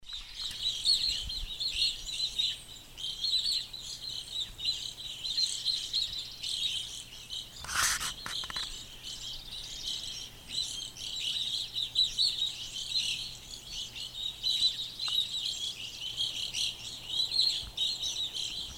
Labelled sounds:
Evening Grosbeak (Hesperiphona vespertina)
- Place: Allenspark, Boulder County, Colorado, United States
- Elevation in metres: 2575
- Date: 2012-03-09
- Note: Perched flock; mainly males